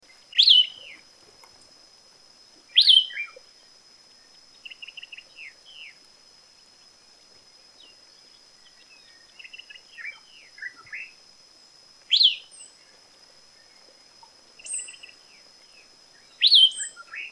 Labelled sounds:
Sombre Greenbul (Andropadus importunus)
- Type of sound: song
- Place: Marutswa Forest, Bulwer, KwaZulu-Natal, South Africa
- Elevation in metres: 1500
- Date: 2018-12-26 06:51